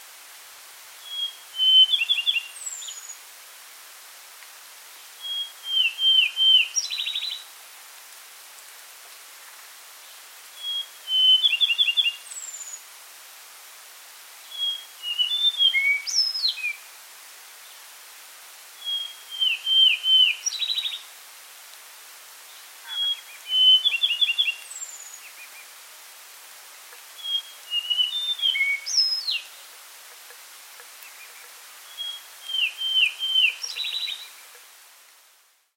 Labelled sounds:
Brown Scrub Robin (Cercotrichas signata)
- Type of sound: song